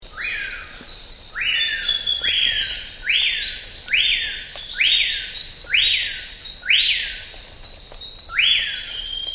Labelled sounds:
Screaming Piha (Lipaugus vociferans)
- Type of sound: call
- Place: Serranía Pilón, Pilón Lajas Biosphere Reserve, Beni, Bolivia
- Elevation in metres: 350
- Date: 1997-06-11 9:00
- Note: At 955 m. LNS #88018